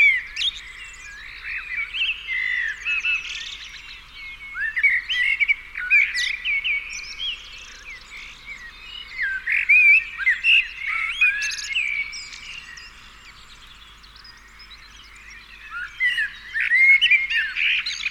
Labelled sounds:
Common Blackbird (Turdus merula)
- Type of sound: song